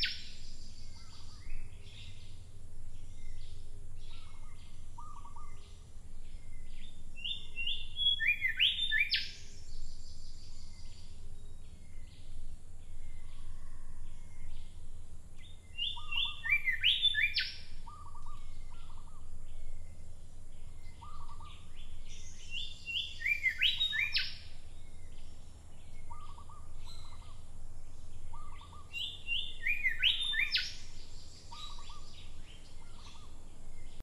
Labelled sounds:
Mangrove Whistler (Pachycephala cinerea)
- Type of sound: song